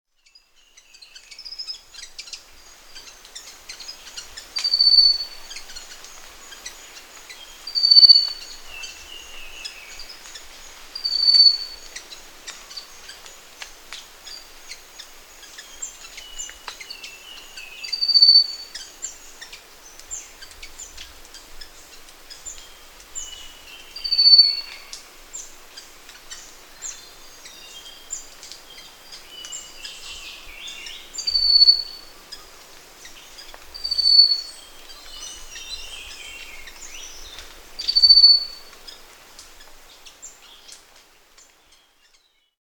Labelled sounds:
Rufous-faced Warbler (Abroscopus albogularis)
- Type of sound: song
- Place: Mang Den, Vietnam
- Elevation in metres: 1250